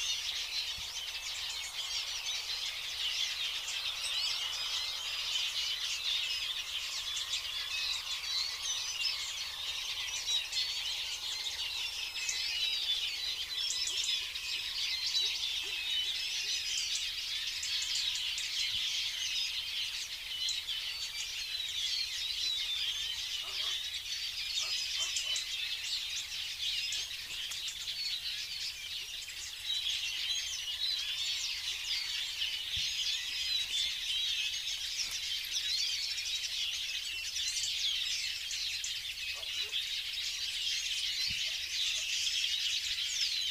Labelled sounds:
Common Linnet (Linaria cannabina)